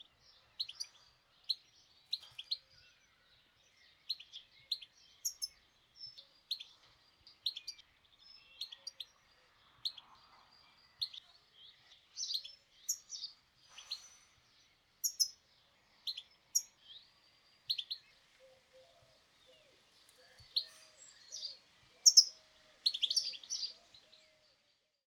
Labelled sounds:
European Goldfinch (Carduelis carduelis)
- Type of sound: call, short calls
- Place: Normier, Côte-d'Or, Bourgogne-Franche-Comté, France
- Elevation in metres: 340
- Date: 2021-05-10 11:00